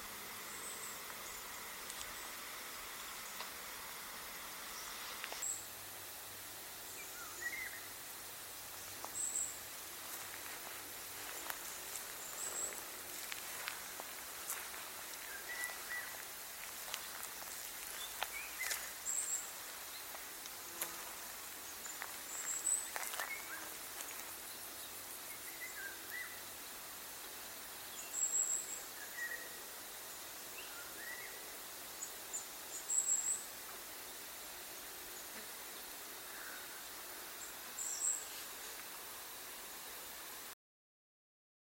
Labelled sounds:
Eurasian Golden Oriole (Oriolus oriolus)
- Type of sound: song